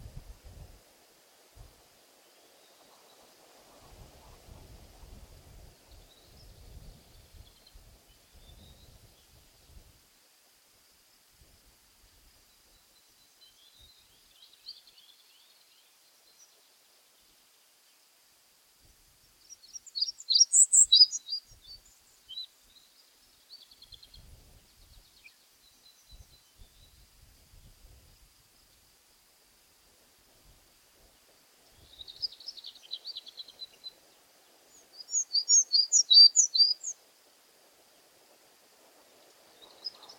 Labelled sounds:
Semicollared Flycatcher (Ficedula semitorquata)
- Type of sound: song